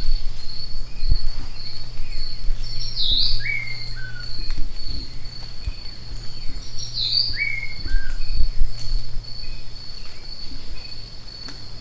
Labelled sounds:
White-breasted Wood Wren (Henicorhina leucosticta)
- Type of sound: song